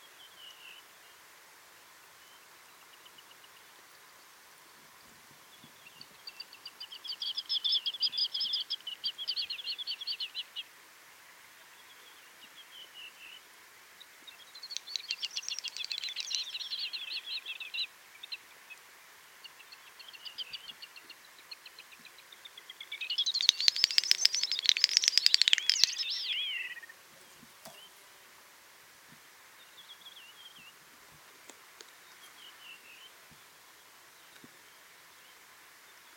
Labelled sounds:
Great Snipe (Gallinago media)
- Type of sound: song